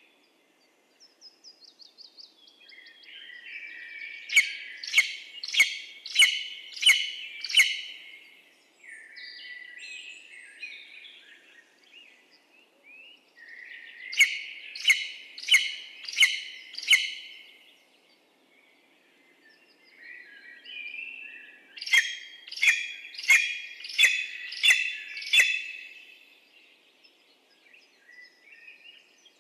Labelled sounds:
Lesser Spotted Eagle (Clanga pomarina)
- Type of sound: call